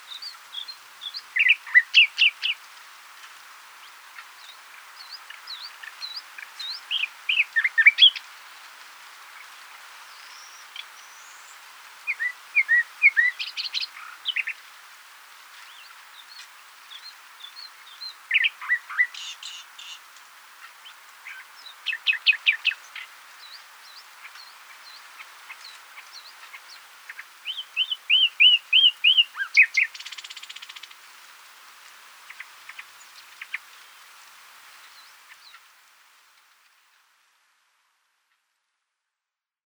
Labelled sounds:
Common Nightingale (Luscinia megarhynchos)
- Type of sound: song